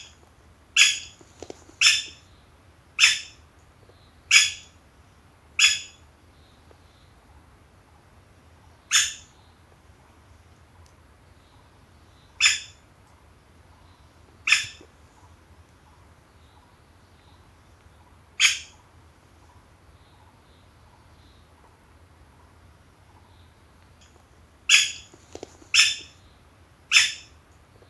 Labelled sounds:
Red-collared Woodpecker (Picus rabieri)
- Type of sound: call
- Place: Yên Nhân, Thường Xuân District, Thanh Hoa, Vietnam
- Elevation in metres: 190
- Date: 2023-03-09 11:13